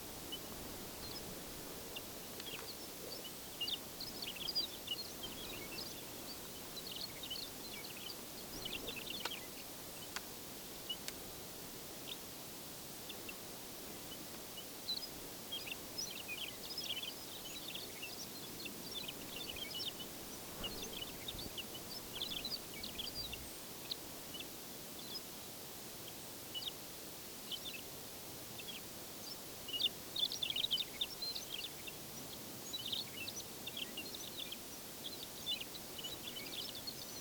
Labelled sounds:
Thick-billed Longspur (Rhynchophanes mccownii)